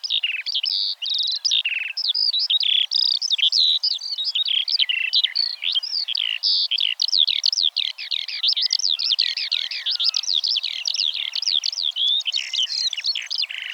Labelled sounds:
Eurasian Skylark (Alauda arvensis)
- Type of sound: song